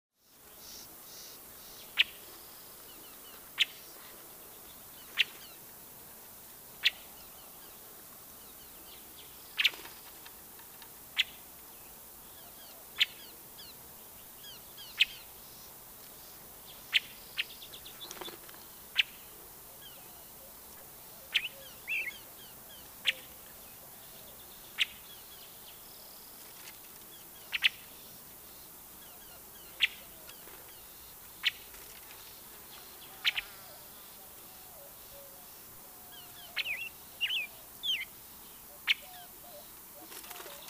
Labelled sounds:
Hepatic Tanager (Piranga hepatica)
- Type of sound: call, song
- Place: Hunter Canyon, Cochise County, Arizona, United States
- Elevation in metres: 1600
- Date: 2019-07-29 09:13
- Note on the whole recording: male/female pair with both calling and some faint singing from male